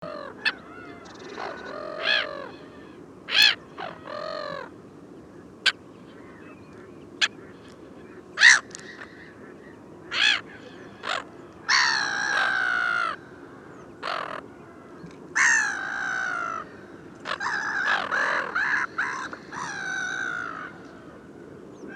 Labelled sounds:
Black-headed Gull (Chroicocephalus ridibundus)
- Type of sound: call
- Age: adult
- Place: Arles, Bouches-du-Rhône, Provence-Alpes-Côte d'Azur, France
- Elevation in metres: 0
- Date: 2020-01-03 16:00